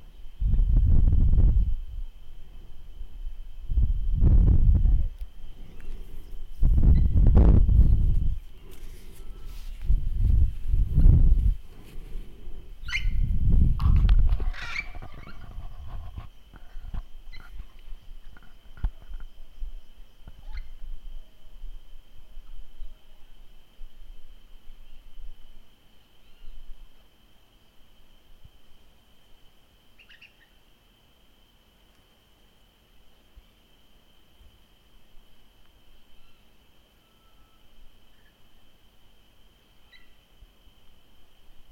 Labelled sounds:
Red-lored Amazon (Amazona autumnalis)
- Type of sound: call